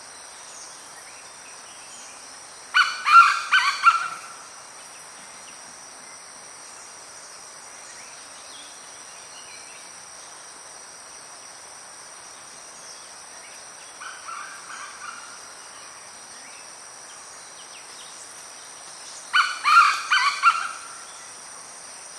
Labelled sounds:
Grey Junglefowl (Gallus sonneratii)
- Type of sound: call
- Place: Aralam WLS, Kannur, Kerala, India
- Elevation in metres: 70
- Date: 2015-03-15 08:00